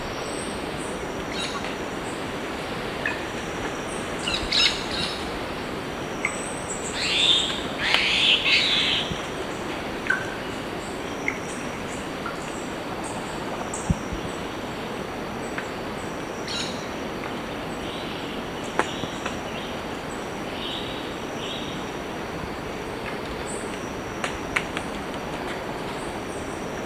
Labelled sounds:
White-necked Myna (Streptocitta albicollis)
- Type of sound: call
- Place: Dumoga Bone National Park, Sulawesi, Indonesia
- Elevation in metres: 1300
- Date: 1997-07-25
- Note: Plopping and bubbling calls + wingbeats of birds taking off